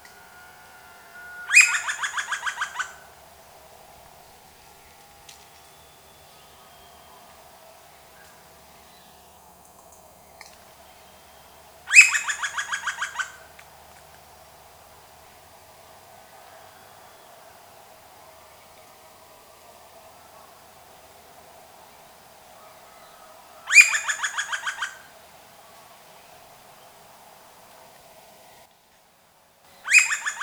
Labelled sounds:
Kaempfer's Woodpecker (Celeus obrieni)
- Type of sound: song